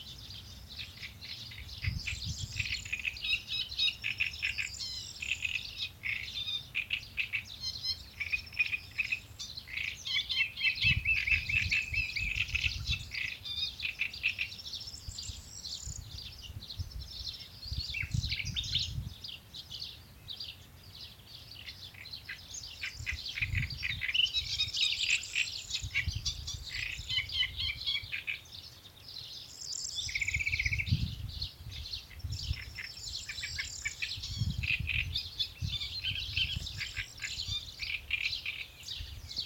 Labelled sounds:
Great Reed Warbler (Acrocephalus arundinaceus)
- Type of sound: song
- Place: Vermiosa, Figueira de Castelo Rodrigo, Guarda, Portugal
- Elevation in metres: 700
- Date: 2019-04-18 14:00